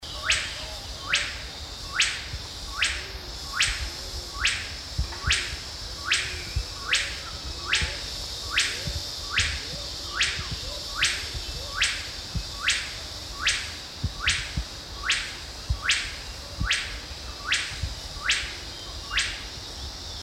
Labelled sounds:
Painted Quail-thrush (Cinclosoma ajax)
- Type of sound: call
- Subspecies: goldiei
- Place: Varirata National Park, National Capital District, Papua New Guinea
- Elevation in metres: 750
- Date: 2007-01-01 08:15
- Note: nv. Came in after pb. Seen well. Humid forest. Boundary Track: 09°27'S 147°22'E. Ref.: N.Krabbe (B 550-556)